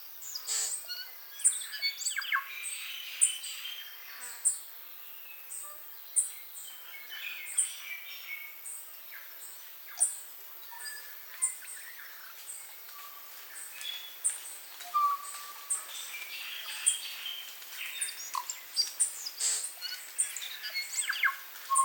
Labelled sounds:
Tui (Prosthemadera novaeseelandiae)